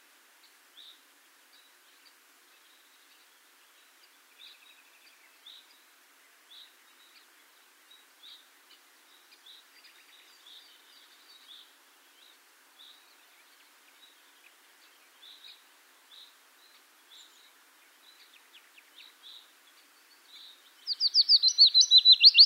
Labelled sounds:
Willow Warbler (Phylloscopus trochilus)
- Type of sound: song